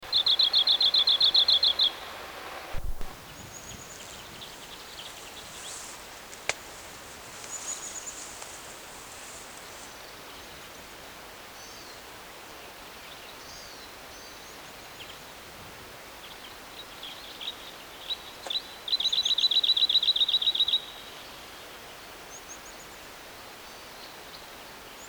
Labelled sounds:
Grey Emutail (Bradypterus seebohmi)
- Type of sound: song
- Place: Ranomafana National Park, Madagascar
- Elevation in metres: 1100
- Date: 1993-10-21
- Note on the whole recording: Previously published on AVoCet as AV10331. Certainty: 100%. ID determined by: not specifically indicated; recordist normally sees birds recorded and indicates if any question. GPS: Google Earth. Habitat: swampy area, probably overgrown rice paddy